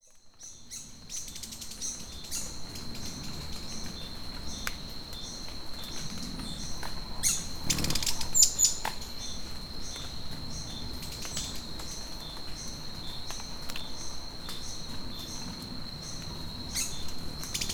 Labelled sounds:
Green Hermit (Phaethornis guy)
- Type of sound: Lekking, song
- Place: Suaita, Santander, Colombia
- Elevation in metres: 1600
- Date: 2014-07-02 11:00
- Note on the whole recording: Dos individuos en Lek. A 5 m del mic. Catalog number Suaita 1801